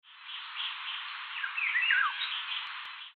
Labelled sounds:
African Hill Babbler (Sylvia abyssinica)
- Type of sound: song
- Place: Gwassi Hills, Kenya
- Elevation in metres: 2200
- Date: 2015-10-28 11:30
- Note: Short version of the usual longer song and the same phrase (different bird) as in XC289713 but a much clearer repetition. Recorded in humid and mossy remnant forest on a high ridge. Placed here but may in fact be Rwenzori Hill Babbler e,g xc235959